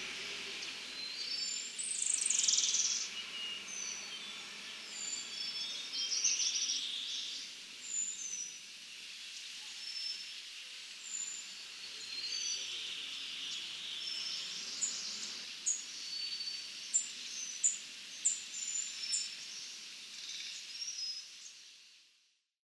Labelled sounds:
Buff-barred Warbler (Phylloscopus pulcher)